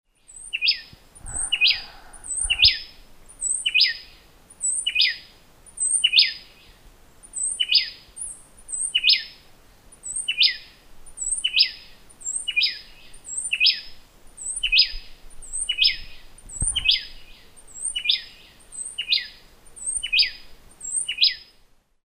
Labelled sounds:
Grey-breasted Wood Wren (Henicorhina leucophrys)
- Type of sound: subsong
- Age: adult
- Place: Mindo, Pichincha, Ecuador
- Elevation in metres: 2050
- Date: 2020-02-05 09:00